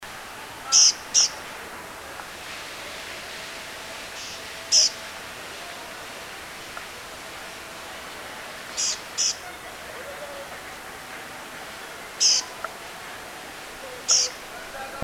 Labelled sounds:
Tawny-flanked Prinia (Prinia subflava)
- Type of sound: call
- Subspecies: subflava
- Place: Ghion park, Addis Ababa, Ethiopia
- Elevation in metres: 2300
- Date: 2011-10-30 07:12